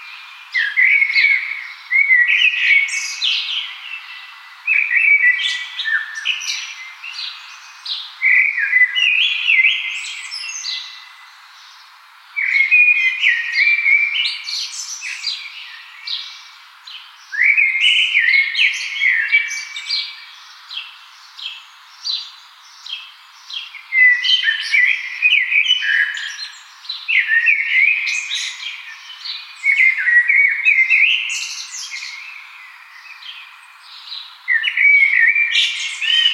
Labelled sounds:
Common Blackbird (Turdus merula)
- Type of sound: song